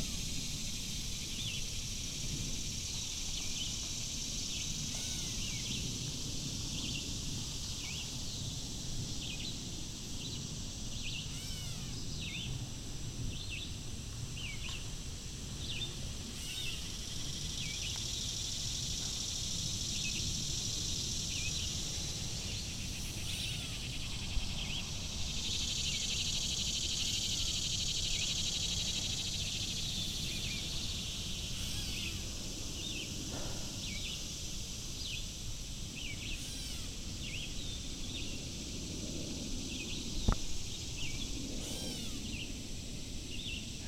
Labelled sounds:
Red-eyed Vireo (Vireo olivaceus)
- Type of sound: song